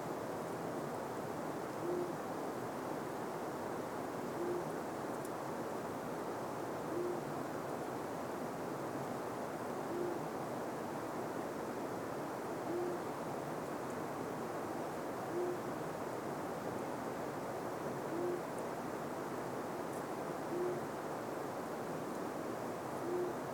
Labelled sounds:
Long-eared Owl (Asio otus)
- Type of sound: song